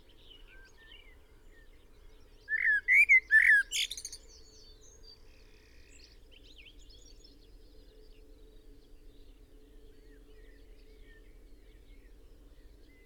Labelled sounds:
Common Blackbird (Turdus merula)
- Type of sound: song